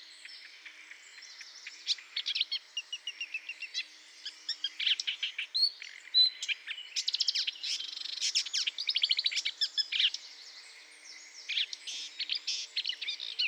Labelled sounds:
Marsh Warbler (Acrocephalus palustris)